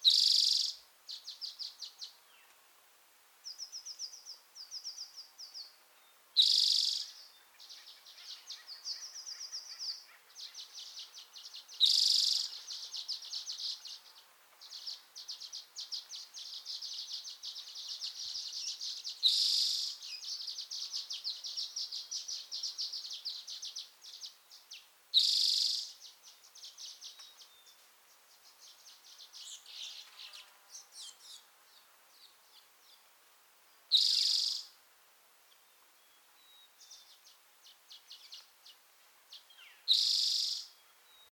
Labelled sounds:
Spotted Towhee (Pipilo maculatus)
- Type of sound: song